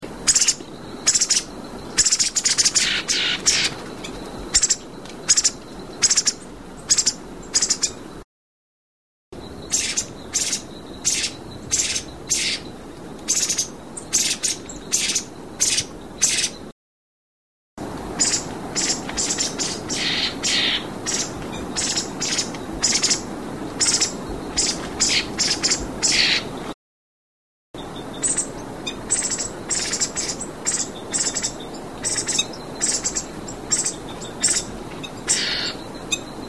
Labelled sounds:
Grass-green Tanager (Chlorornis riefferii)
- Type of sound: (Aggression?) calls
- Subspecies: bolivianus
- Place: Cotapata Trail (behind the petrol station), La Paz, Bolivia
- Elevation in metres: 2950
- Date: 1994-12-29 16:30
- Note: A party of at least five birds. At least one bird was very excited and fluttering its wings. Maybe this was aggression? The 'pik' calls in the fourth part were also made by one of the birds. Consists of four parts, taped within a 15 minutes timespan from the same party of birds